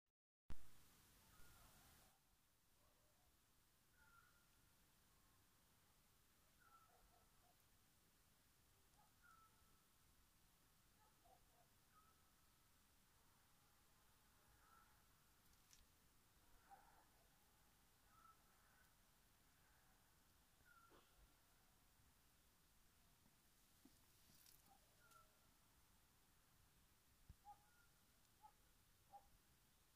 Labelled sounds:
Eurasian Scops Owl (Otus scops)
- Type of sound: call
- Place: Albeștii Pământeni, Comuna Albeștii de Argeș, Județul Argeș, Romania
- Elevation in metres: 500
- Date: 2020-04-18 22:30